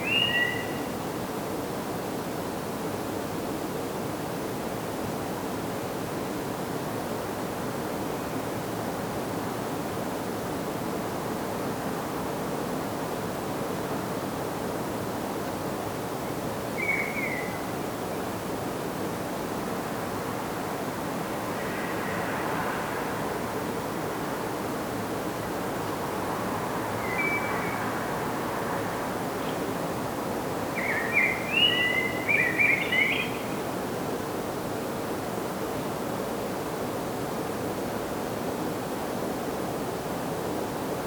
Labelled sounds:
Common Blackbird (Turdus merula)